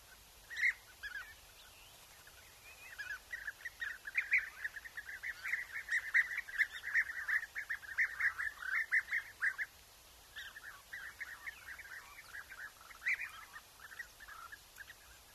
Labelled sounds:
European Bee-eater (Merops apiaster)